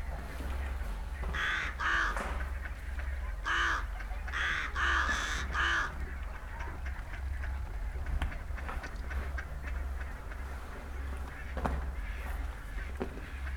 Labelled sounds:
Rook (Corvus frugilegus)